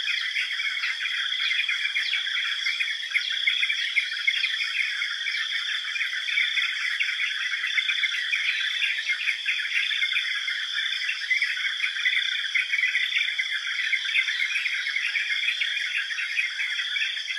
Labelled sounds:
Yellow-vented Bulbul (Pycnonotus goiavier)